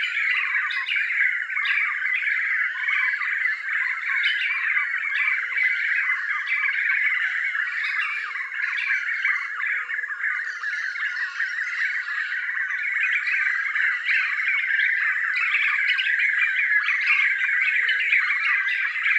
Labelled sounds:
Black-fronted Nunbird (Monasa nigrifrons)